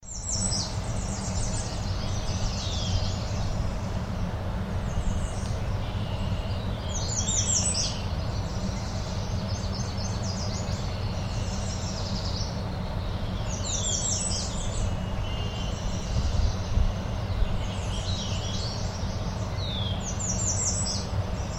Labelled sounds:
American Redstart (Setophaga ruticilla)
- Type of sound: song
- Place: Ile Sainte-Hélène, Canada
- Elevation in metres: 10
- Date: 2015-05-17 10:00
- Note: should listen to it again